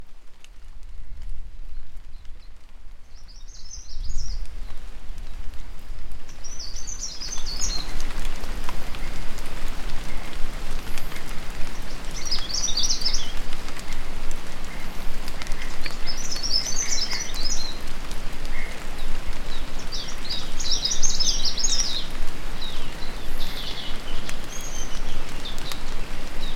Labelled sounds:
Island Leaf Warbler (Phylloscopus poliocephalus)
- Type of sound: song
- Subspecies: pallescens
- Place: Past Camp 2, Kolombangara, New Georgia Group, Western Province, Solomon Islands
- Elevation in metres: 1200
- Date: 2012-07-14 16:30
- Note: Raining, cloud forest